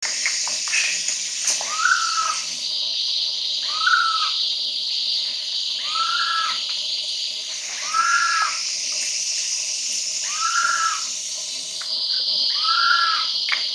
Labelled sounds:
Giant Pitta (Hydrornis caeruleus)
- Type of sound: call
- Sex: female
- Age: juvenile
- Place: Beluran District (near Beluran), Bahagian Sandakan, Sabah, Malaysia
- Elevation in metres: 700
- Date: 2022-12-24 10:00